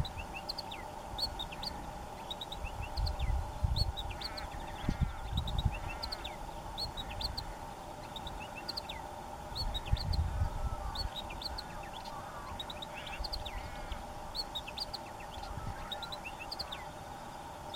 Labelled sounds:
Striated Fieldwren (Calamanthus fuliginosus)
- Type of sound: song